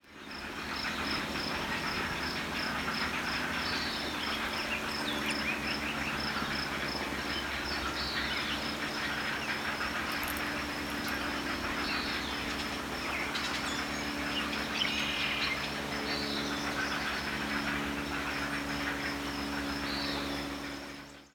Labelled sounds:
Great Blue Heron (Ardea herodias)
- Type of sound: begging call
- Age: nestling
- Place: Pella Crossing--75th St, Boulder County, Colorado, United States
- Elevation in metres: 1500
- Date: 2020-06-12 9:13
- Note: begging calls from nestlings in rookery